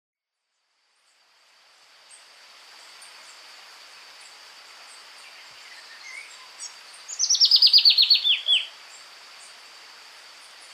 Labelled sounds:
House Wren (Troglodytes aedon)
- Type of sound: song
- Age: adult
- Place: El Eden del Combeima, Ibagué, Tolima, Colombia
- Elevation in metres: 1600
- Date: 2022-11-05 07:47